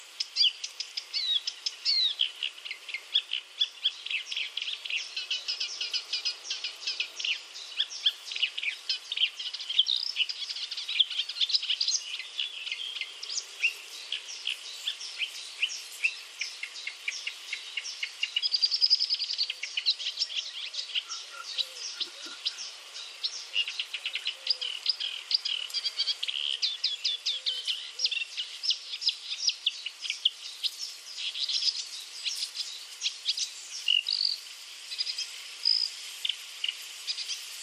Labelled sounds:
Marsh Warbler (Acrocephalus palustris)
- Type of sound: song
- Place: Arrondissement de Guingamp (near Ploubazlanec), Côtes-d'Armor, Bretagne, France
- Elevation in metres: 10
- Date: 2021-07-02 09:00